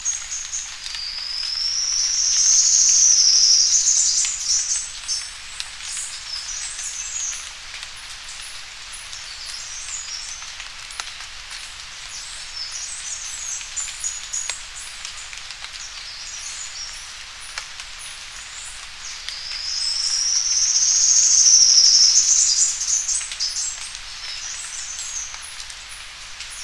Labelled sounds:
Three-striped Warbler (Basileuterus tristriatus)
- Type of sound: song
- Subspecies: baezae
- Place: San Isidro lodge, Napo, Ecuador
- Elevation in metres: 1800
- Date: 2006-02-20 10:30
- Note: ID certainty 100%. (Archiv. tape 193 side B track 39 seq. B)